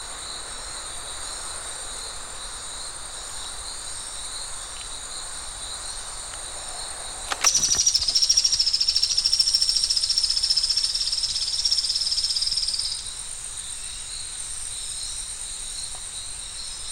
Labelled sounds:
Pink-legged Graveteiro (Acrobatornis fonsecai)
- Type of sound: song
- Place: Itabuna area, Bahia, Brazil
- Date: 2004-02-06 17:30
- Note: ID certainty 100%. (Archiv. tape 309 side A track 22 seq. A)